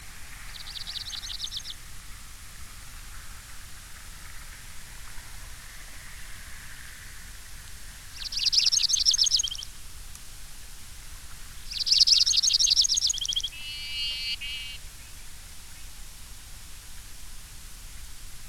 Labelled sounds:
Ochre-breasted Pipit (Anthus nattereri)
- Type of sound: song
- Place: Serra da Canastra, Minas Gerais, Brazil
- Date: 2004-08-03 06:30
- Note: ID certainty 100%. (Archiv. tape 329 side B track 26 seq. A)